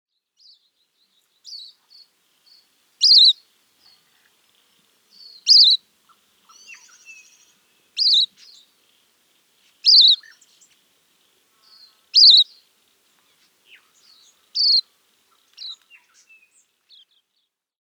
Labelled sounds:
Silvereye (Zosterops lateralis)
- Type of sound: call
- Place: Waterhouse, Dorset Council, Tasmania, Australia
- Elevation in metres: 40
- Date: 2019-10-09 09:00